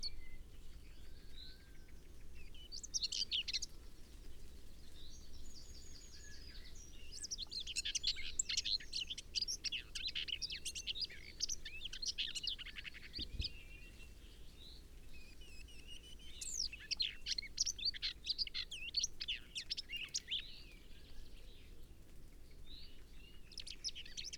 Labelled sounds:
Common Whitethroat (Curruca communis)
- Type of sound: song
- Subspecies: communis
- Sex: male
- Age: adult
- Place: Ryedale District (near Helperthorpe), North Yorkshire, England, United Kingdom
- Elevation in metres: 80
- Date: 2020-06-17 07:25
- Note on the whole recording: Whitethroat song ... dpa 4060s in parabolic to MixPre3 ... not edited ... background noise ... moisture falling from trees